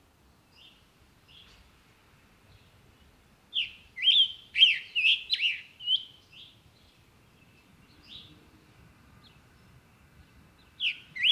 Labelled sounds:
Scarlet Tanager (Piranga olivacea)
- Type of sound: song